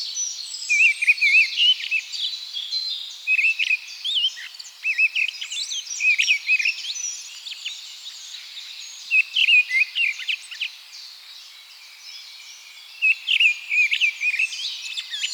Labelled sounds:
Mistle Thrush (Turdus viscivorus)
- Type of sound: song